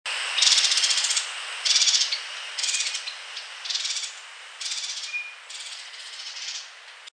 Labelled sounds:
Chestnut-crested Yuhina (Staphida everetti)
- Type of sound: call
- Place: Mount Kinabalu, Jalan Kinabalu, Sabah, Malaysia
- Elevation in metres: 1800
- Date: 2000-08-30 00:00